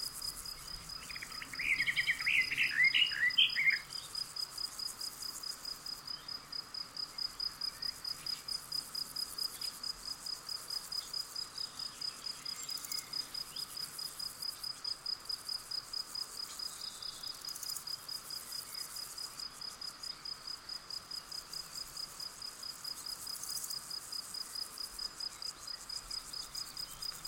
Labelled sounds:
Garden Warbler (Sylvia borin)
- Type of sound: song